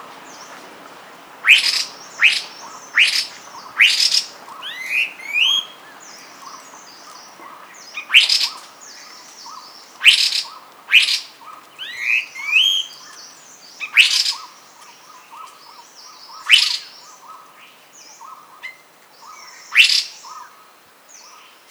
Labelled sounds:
Coral-billed Scimitar Babbler (Pomatorhinus ferruginosus)
- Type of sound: call
- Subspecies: albogularis
- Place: Mae Wong, Kumpangpet, Thailand
- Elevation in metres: 1300
- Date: 2014-03-07 08:00
- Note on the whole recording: Two birds in bamboo and dense vegetation at forest edge, just below Chong Yen summit